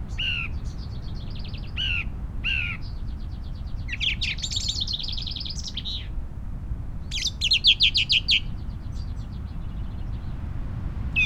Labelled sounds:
Song Thrush (Turdus philomelos)
- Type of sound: song